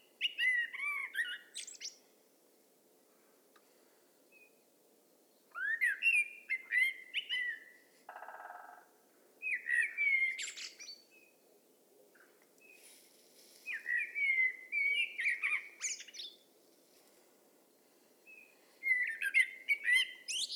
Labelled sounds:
Common Blackbird (Turdus merula)
- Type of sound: song